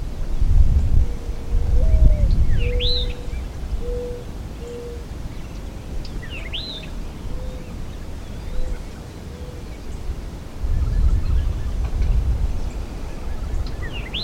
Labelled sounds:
White-eyed Vireo (Vireo griseus)
- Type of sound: song